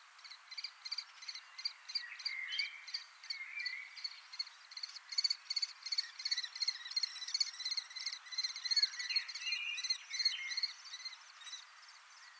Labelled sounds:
Common Kestrel (Falco tinnunculus)
- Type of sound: call
- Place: Falsterbo bird observatory and ringing station, Sweden
- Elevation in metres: 8
- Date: 2010-07-17 16:50
- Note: The juveniles from local kestrel pair offspring calling while sit on the church roof and moves around a bit